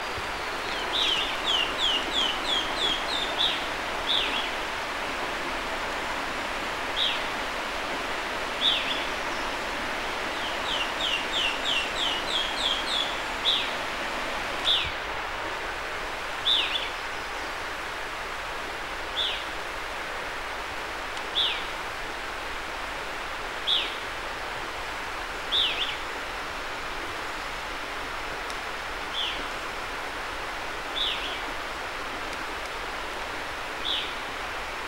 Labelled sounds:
Euler's Flycatcher (Lathrotriccus euleri)
- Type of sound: dawn song
- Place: Serra da Canastra, Minas Gerais, Brazil
- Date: 2004-08-02 08:15
- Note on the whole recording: ID certainty 100%. (Archiv. tape 329 side A track 26 seq. C)